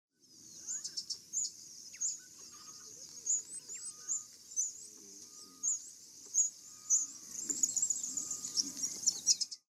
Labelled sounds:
Zanzibar Red Bishop (Euplectes nigroventris)
- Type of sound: call
- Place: Same - Kisiwani road, Kilimanjaro, Tanzania
- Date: 2019-11-01 09:00